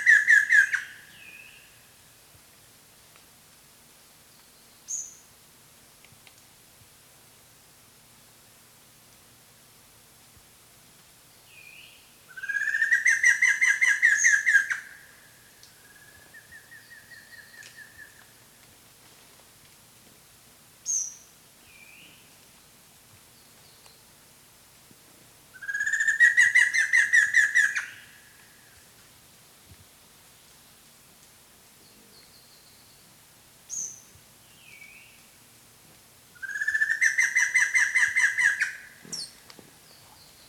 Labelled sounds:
Giant Antshrike (Batara cinerea)
- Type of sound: ID certainty 100%. (Archiv. tape 331 side A track 48 seq. A)